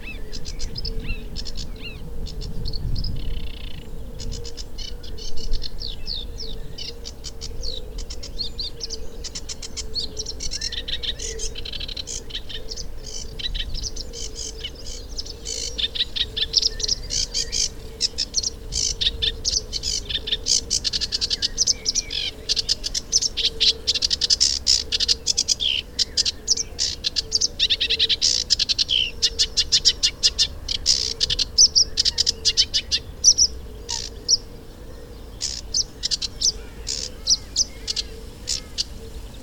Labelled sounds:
Sedge Warbler (Acrocephalus schoenobaenus)
- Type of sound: song
- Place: Albestroff, Moselle, Alsace-Champagne-Ardenne-Lorraine, France
- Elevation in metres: 220
- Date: 2016-04-15 19:00
- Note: Recorded with Tascam DR05 and amplified parabole Wildtronics, mono model - Normalized with Audacity - Aldestroff 57, 15 avril 2016. Background, Bombina bombina